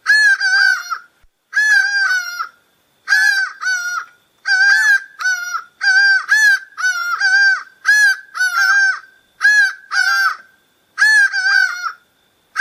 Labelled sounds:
Laughing Falcon (Herpetotheres cachinnans)
- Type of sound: song